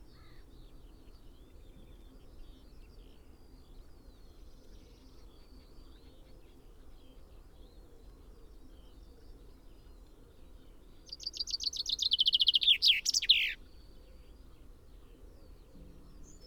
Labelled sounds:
Common Chaffinch (Fringilla coelebs)